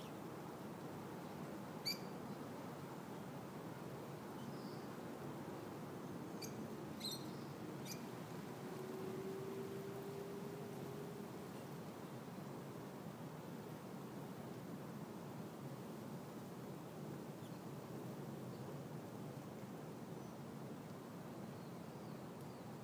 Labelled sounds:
Rosy-faced Lovebird (Agapornis roseicollis)
- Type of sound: call